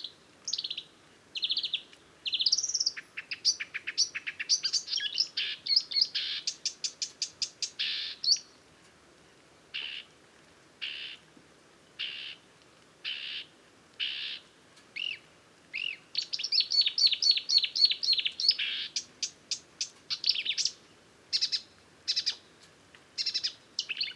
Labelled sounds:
Marsh Warbler (Acrocephalus palustris)
- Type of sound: song